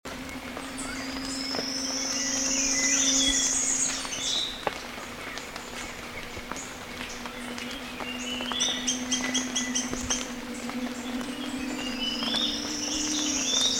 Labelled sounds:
Three-striped Warbler (Basileuterus tristriatus)